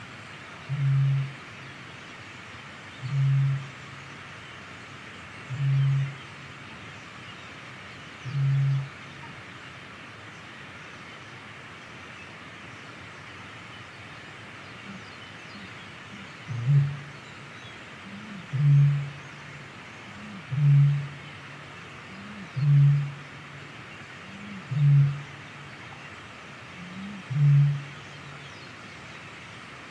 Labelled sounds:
Eurasian Bittern (Botaurus stellaris)
- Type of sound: song
- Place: Gmina Lubasz (near Krucz), Czarnków-Trzcianka County, Greater Poland Voivodeship, Poland
- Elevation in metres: 60
- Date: 2022-04-03 18:50
- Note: 2 males, dense reeds on fishpond (noise in the background comes from thousands of Starlings)